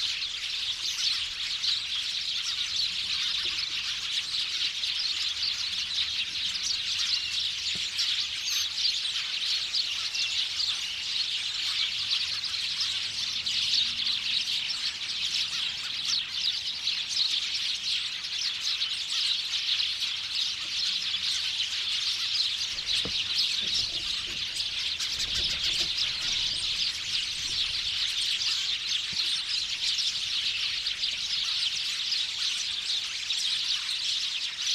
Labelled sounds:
Eurasian Tree Sparrow (Passer montanus)